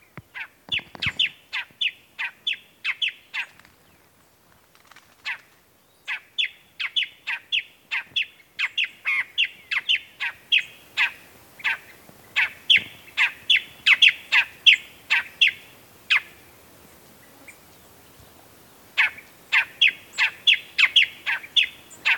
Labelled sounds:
Yellow-tailed Oriole (Icterus mesomelas)
- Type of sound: song
- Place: Jaen, Jaén, Cajamarca, Peru
- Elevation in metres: 850
- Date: 2013-08-01 17:30